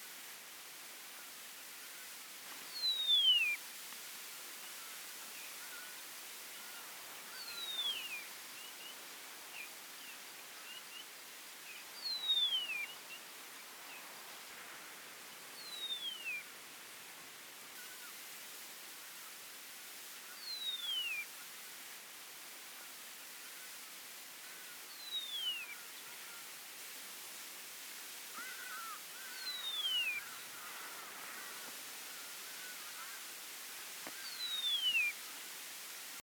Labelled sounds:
Eastern Long-billed Lark (Certhilauda semitorquata)
- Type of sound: song